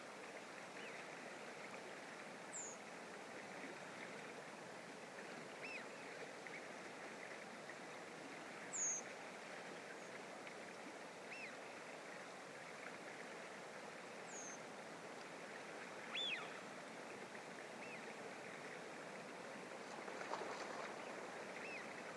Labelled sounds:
Redwing (Turdus iliacus)
- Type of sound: nocturnal flight call
- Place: Barleycove, County Cork, Ireland
- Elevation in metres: 0
- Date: 2022-11-28 04:00